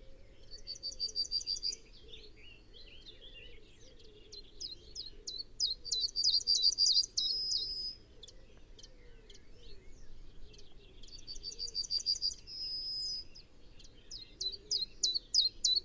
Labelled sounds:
Common Chiffchaff (Phylloscopus collybita)
- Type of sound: call